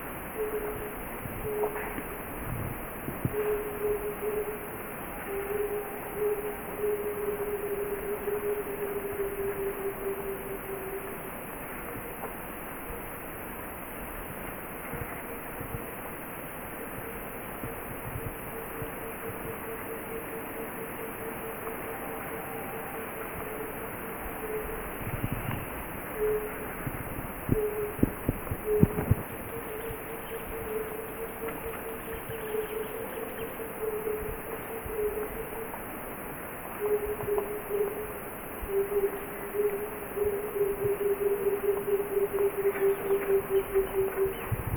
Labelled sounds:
Tambourine Dove (Turtur tympanistria)
- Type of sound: song
- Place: Nyamigado camp (and day trips from here), Mafwemiro forest, Mpwapwa, Dodoma Region, Tanzania
- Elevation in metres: 2017
- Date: 2019-06-14 14:29
- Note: Volume increase using Audacity. Also, applied a Stop band filter